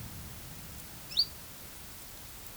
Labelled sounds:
Common Chiffchaff (Phylloscopus collybita)
- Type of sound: call
- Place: Rio San Giuliano, Genova Voltri, Italy
- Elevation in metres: 0
- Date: 2024-03-24 09:09